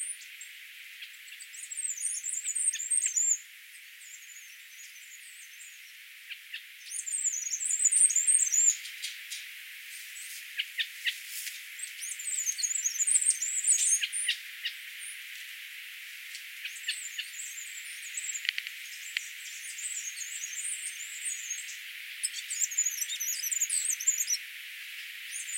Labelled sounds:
Mountain Wren (Troglodytes solstitialis)
- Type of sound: call
- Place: Cajamarca, Tolima, Colombia
- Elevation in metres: 2800
- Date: 2013-03-23 14:07
- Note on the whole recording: Ref: OHM394. Bosque montano alto. Borde de bosque. Dos individuos en estrato bajo. Distancia de 7m entre ellos